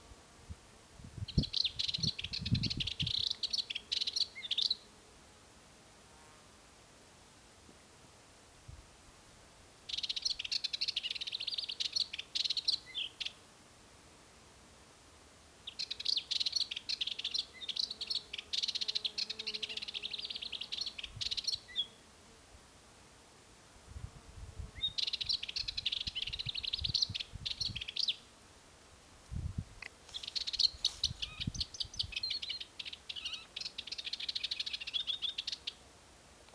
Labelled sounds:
Rüppell's Warbler (Curruca ruppeli)
- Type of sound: song